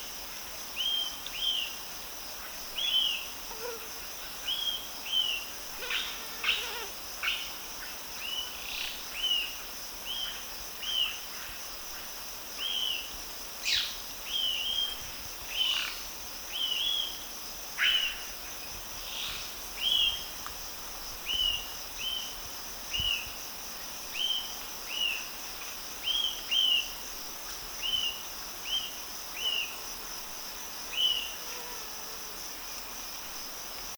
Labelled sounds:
Grey-crowned Flatbill (Tolmomyias poliocephalus)
- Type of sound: call